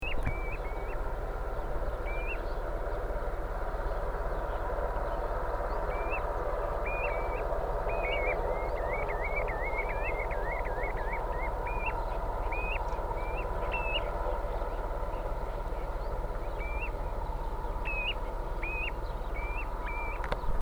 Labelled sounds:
Common Ringed Plover (Charadrius hiaticula)
- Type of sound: call
- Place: Shetland Islands, Scotland, United Kingdom
- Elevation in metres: 10
- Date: 2020-01-04 14:00